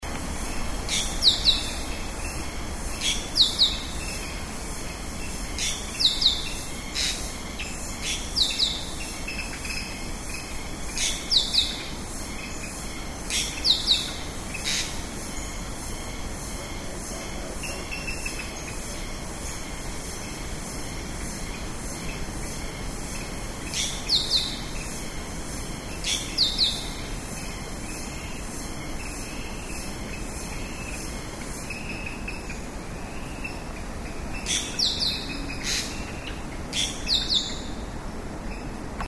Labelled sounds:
Hair-crested Drongo (Dicrurus hottentottus)
- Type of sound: call
- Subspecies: leucops
- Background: Sulawesi Cicadabird (but barely audible)
- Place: Sulawesi: Tangkoko lowlands, Indonesia
- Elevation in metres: 20
- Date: 2011-08-25 16:40